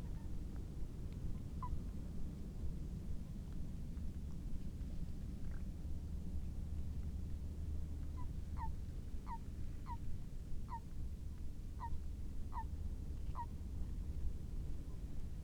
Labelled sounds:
Common Toad (Bufo bufo)
- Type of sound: advertisement call